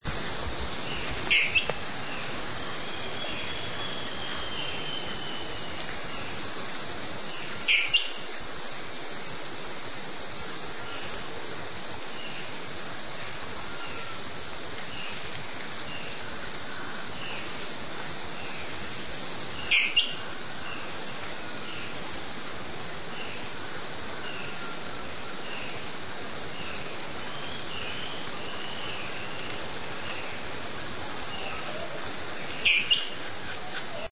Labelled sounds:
Dwarf Tyrant-Manakin (Tyranneutes stolzmanni)
- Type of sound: song
- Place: Explorer's Inn, Tambopata, Peru